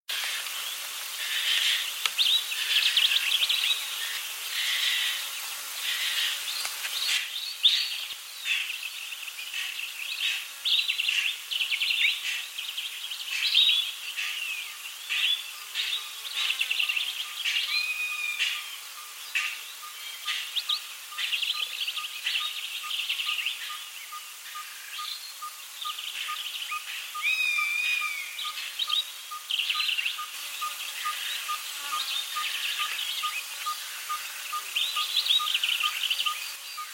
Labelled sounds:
African Finfoot (Podica senegalensis)
- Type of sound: call
- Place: Grahamstown, Western District, Eastern Cape, South Africa
- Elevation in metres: 440
- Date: 2016-03-25 08:00
- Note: Bird heard calling from a well wooded stream in the early morning